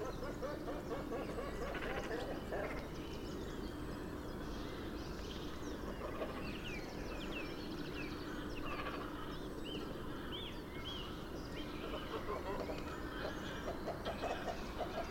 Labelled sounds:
Great Cormorant (Phalacrocorax carbo)
- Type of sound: call